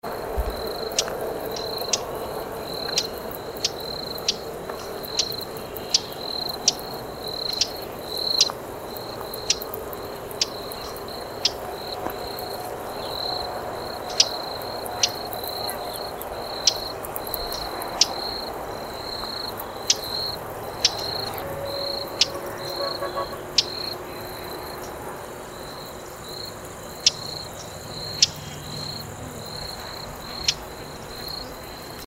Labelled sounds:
Lesser Whitethroat (Sylvia curruca)
- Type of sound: call
- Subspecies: halimodendri
- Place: Sultanpur Bird Sanctuary, India
- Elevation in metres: 220
- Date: 2012-11-02 11:30
- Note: Skulking bird around a bush, hazarding a guess on the subspecies. After playback of XC116762